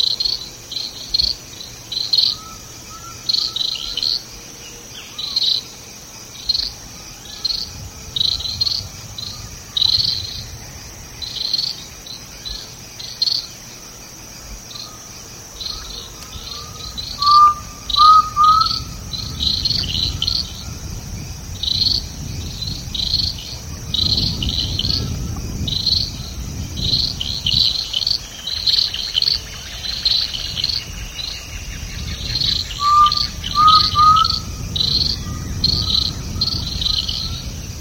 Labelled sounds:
Undulated Tinamou (Crypturellus undulatus)
- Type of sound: Song